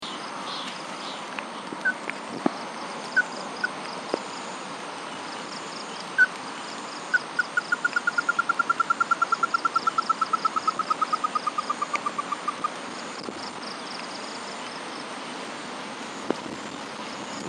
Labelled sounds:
Ruddy-breasted Crake (Zapornia fusca)
- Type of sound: call, song
- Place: Singapore
- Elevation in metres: 5
- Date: 2017-01-23 07:50